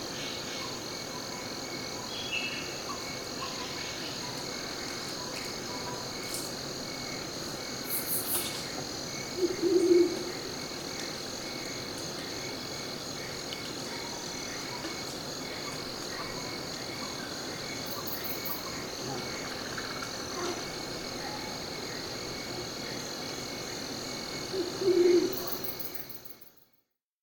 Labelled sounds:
Brown Wood Owl (Strix leptogrammica)
- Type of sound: song